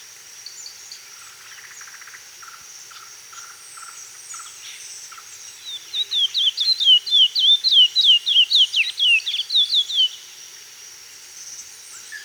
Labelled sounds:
Chestnut-bellied Seed Finch (Sporophila angolensis)
- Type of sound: song